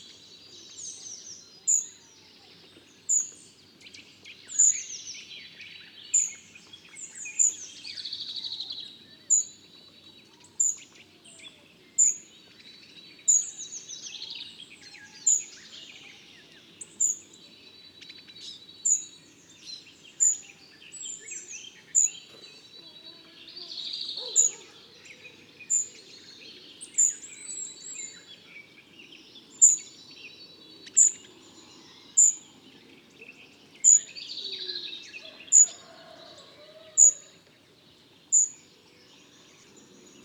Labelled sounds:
Spotted Flycatcher (Muscicapa striata)
- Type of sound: song
- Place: Penderi, Valles pagasts, Latvia
- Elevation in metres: 40
- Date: 2006-07-02 05:03